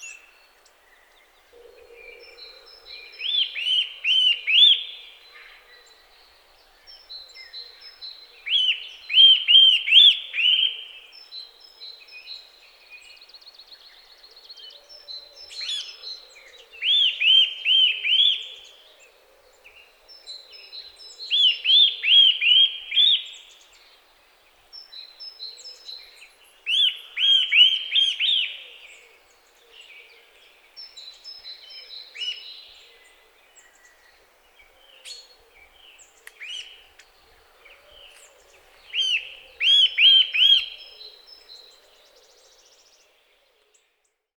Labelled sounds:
Eurasian Nuthatch (Sitta europaea)